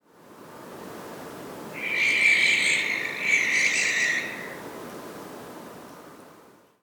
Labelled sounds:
Western Barn Owl (Tyto alba)
- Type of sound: flight call
- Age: adult
- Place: Luz de Tavira (near Luz (Luz de Tavira)), Tavira, Faro, Portugal
- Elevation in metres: 40
- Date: 2023-02-06 04:55